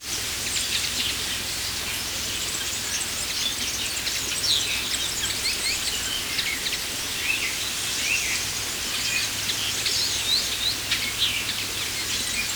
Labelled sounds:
Common Linnet (Linaria cannabina)
- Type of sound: song
- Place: Luz de Tavira (near Santa Luzia), Tavira, Faro, Portugal
- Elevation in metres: 10
- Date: 2019-01-16 12:03